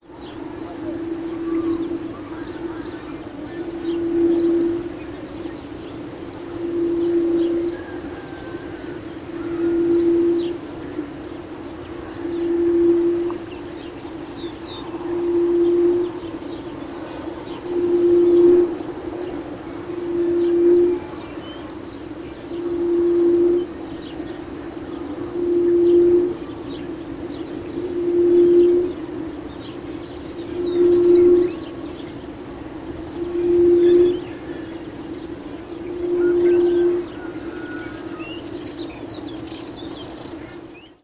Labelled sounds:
Common Buttonquail (Turnix sylvaticus)
- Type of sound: song
- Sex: female
- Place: Atlantic Coast Morocco, Morocco
- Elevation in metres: 190
- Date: 2012-04-25 06:00
- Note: Population in Western Palearctic is critically endangered! This is accintendal finding ourselfs. This breedingplace is very sensitive. That's why place in this recording is about 20km distance from place in map